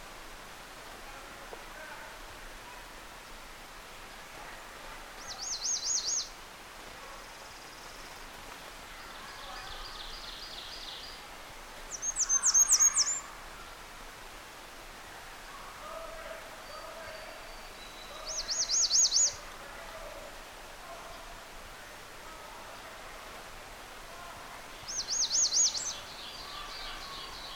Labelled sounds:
American Redstart (Setophaga ruticilla)
- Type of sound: song